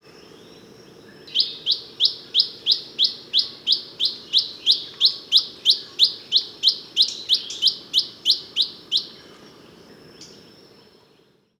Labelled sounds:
Little Spiderhunter (Arachnothera longirostra)
- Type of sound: song
- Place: Cat Tien National Park, Cochinchina, Vietnam
- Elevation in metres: 70
- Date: 2013-01-01 07:29